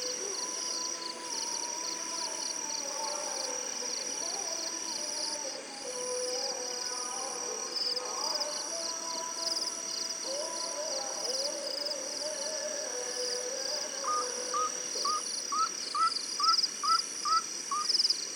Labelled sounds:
Pale-vented Bush-hen (Amaurornis moluccana)
- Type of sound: call